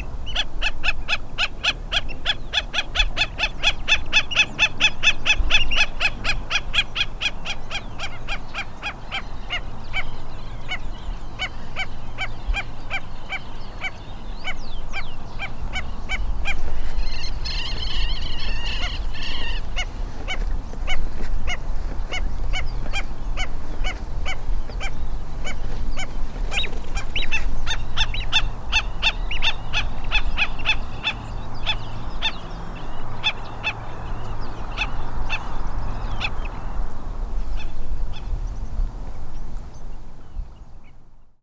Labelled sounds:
White-backed Stilt (Himantopus melanurus)